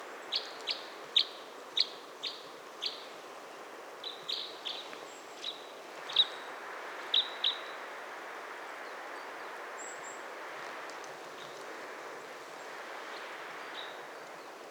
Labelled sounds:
Red Crossbill (Loxia curvirostra)
- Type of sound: flight call
- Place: Grande-Rivière Château, Jura, Bourgogne-Franche-Comté, France
- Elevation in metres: 1100
- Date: 2021-04-05 07:00